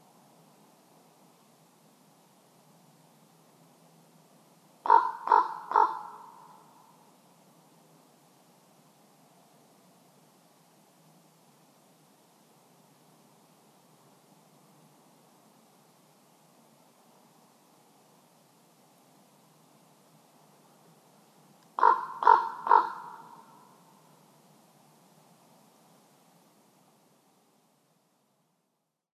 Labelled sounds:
Northern Raven (Corvus corax)
- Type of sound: call